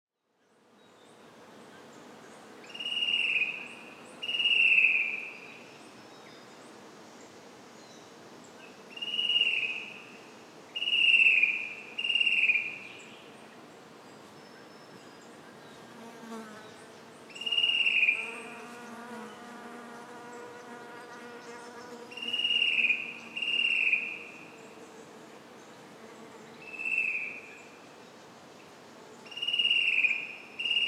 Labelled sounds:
Fan-tailed Cuckoo (Cacomantis flabelliformis)
- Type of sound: song
- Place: Nietta, Central Coast Council, Tasmania, Australia
- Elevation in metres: 500
- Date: 2020-11-24 07:30